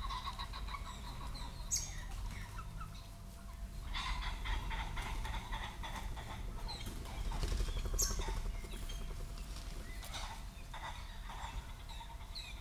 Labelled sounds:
Common Pheasant (Phasianus colchicus)